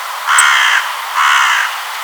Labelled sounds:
Carrion Crow (Corvus corone)
- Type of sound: call
- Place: Baikal Ringing Station, Tankhoy, Irkutsk, Russian Federation
- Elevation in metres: 440
- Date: 2018-05-16 09:41